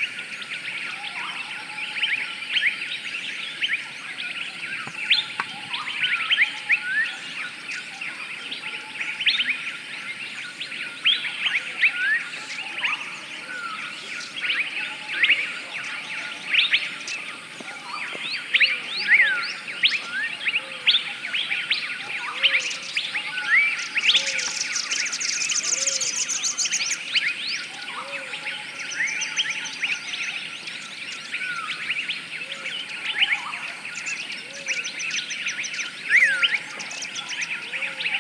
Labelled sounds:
Velvet-fronted Nuthatch (Sitta frontalis)
- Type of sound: call